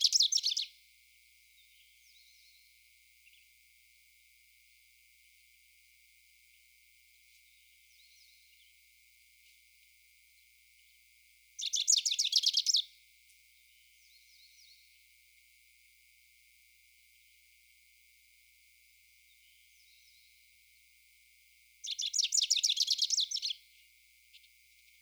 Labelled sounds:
Rufous-crowned Sparrow (Aimophila ruficeps)
- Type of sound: song